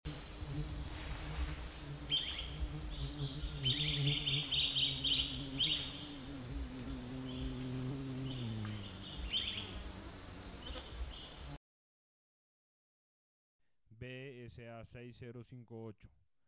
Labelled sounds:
Yellow-throated Flycatcher (Conopias parvus)
- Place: PNN Chiribiquete, cunaré- Amú, Colombia
- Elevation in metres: 350
- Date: 2001-01-02